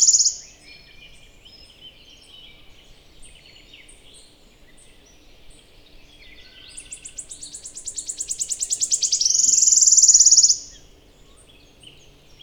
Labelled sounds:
Wood Warbler (Phylloscopus sibilatrix)
- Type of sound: song